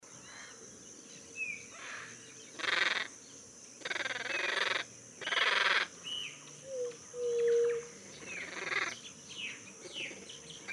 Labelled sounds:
Hyacinth Macaw (Anodorhynchus hyacinthinus)
- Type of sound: call
- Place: Pousada Araras, Pantanal, MT, Brazil
- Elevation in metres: 120
- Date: 2003-12-04 07:23
- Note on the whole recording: Araras Eco Lodge. Seasonally flooded pasture and gallery forest